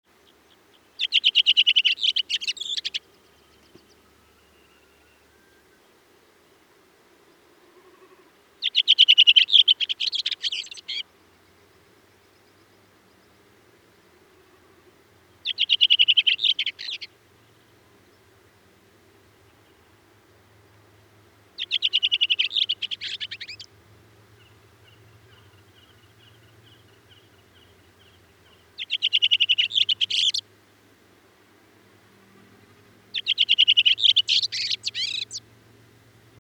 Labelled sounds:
Redwing (Turdus iliacus)
- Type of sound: song
- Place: Mývatn, Iceland
- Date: 2011-05-31 14:03